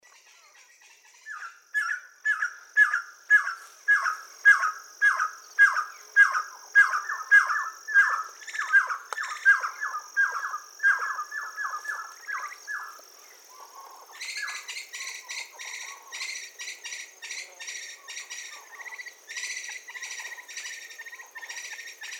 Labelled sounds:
Rufous-breasted Wood Quail (Odontophorus speciosus)
- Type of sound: alarm call, song
- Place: Laguna Volcanes, Santa Cruz, Bolivia
- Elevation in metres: 1100
- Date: 2014-09-08 18:00
- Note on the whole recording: Response to playback (duet song, chatter, and 'roo-coo-coo' call) by probably two pairs of unseen birds at edge of semi-humid subtropical woodland on steep slope near dusk. Playback was from San Martin, Peru